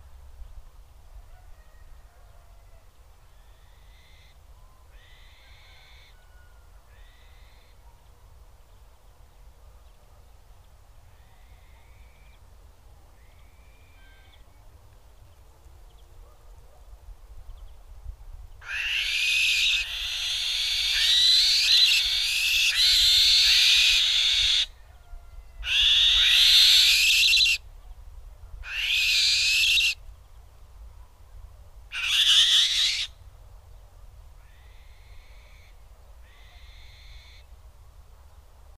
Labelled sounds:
Black-winged Kite (Elanus caeruleus)
- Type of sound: begging call